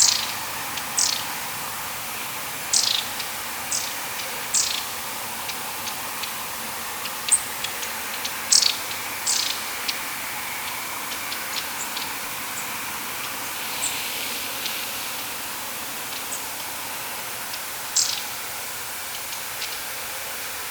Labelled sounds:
Long-tailed Tit (Aegithalos caudatus)
- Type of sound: call